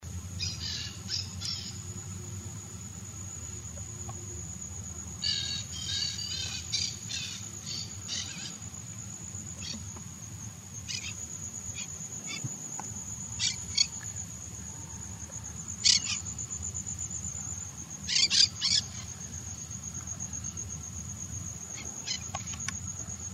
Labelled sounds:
Peach-fronted Parakeet (Eupsittula aurea)
- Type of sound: flight call
- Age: adult
- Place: Ilha do Lisboa, Mundaú Lagoon, Maceió, Alagoas, Brazil
- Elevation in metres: 0
- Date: 2021-05-05 08:30